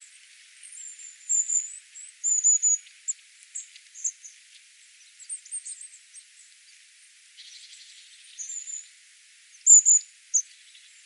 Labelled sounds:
Long-tailed Tit (Aegithalos caudatus)
- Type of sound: call
- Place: Augsburg, Lech km 47, 0--km 50, 4, Germany
- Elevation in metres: 500
- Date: 2013-11-30 08:30
- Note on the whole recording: It was in a flock of 40 birds of different Tits and Goldcrests feeding there above the path- in mixed forest, at the riverside of Lech, Augsburg. Long-tailed Tit-call at 0:01, 0:02, 0:09, 0:14, 0:20, 0:35...call=0:31. + Great Tit!,call=0:25 See also this flock XC156300, XC156419, XC156302, XC156301, XC156303